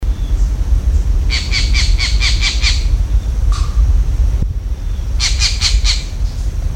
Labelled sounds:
Green Jay (Cyanocorax luxuosus)
- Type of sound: song
- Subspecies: yucatanensis
- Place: Yucatan Peninsula, Mexico
- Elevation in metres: 30
- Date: 1995-01-13 09:30